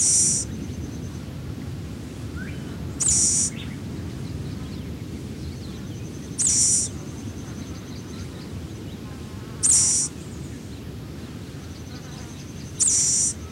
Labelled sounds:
Crimson-breasted Finch (Rhodospingus cruentus)
- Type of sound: song